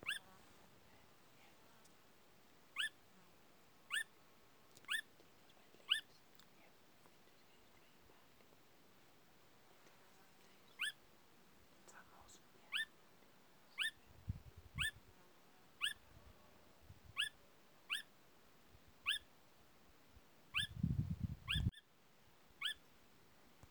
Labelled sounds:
Blackish Tapaculo (Scytalopus latrans)
- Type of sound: song